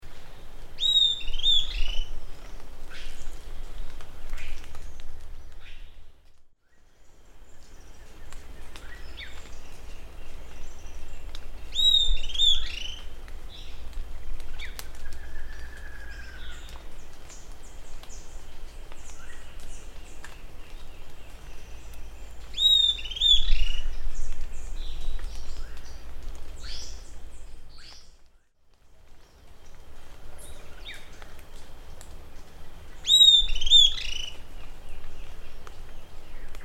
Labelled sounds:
Southern Antpipit (Corythopis delalandi)
- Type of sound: song
- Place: Reserva Ecológica de Guapi Açu (REGUA), RJ, Brazil
- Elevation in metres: 30
- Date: 2014-08-06 07:16
- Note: Cut of natural song from bird with a couple short gaps (less than a minute each) along Sao Jose Trail north of main wetlands. Signal quality improves during cut